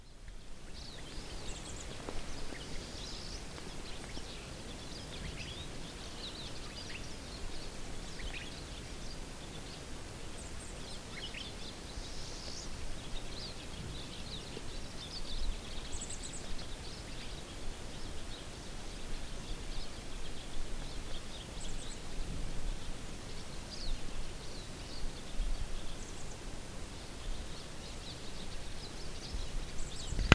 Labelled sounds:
Pine Siskin (Spinus pinus)
- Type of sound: song
- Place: Lake Macdonald area GNP, Flathead County, Montana, United States
- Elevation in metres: 950
- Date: 2015-03-06 12:00